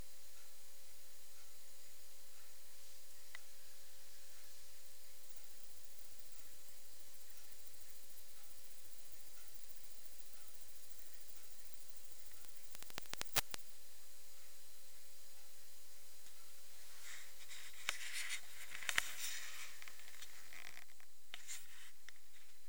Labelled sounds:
Odontura glabricauda
- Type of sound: calling song
- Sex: male
- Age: adult
- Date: 2007-05-19 23:35
- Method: studio recording
- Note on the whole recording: original filename: ODSP0705.wav, in Gaze-Käseglocke; Mikro-Entfernung 30-50 cm